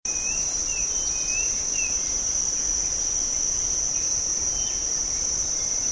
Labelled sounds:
Klaas's Cuckoo (Chrysococcyx klaas)
- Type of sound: song
- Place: Kisere Forest (2X2kms) next to Kakamega Forest, Kenya
- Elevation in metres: 1600
- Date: 2012-04-08
- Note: On Edge of Kisere rainforest